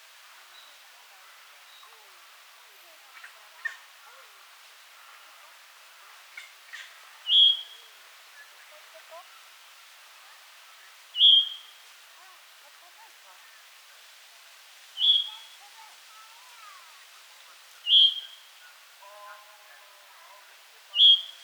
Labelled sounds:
Veery (Catharus fuscescens)
- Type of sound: call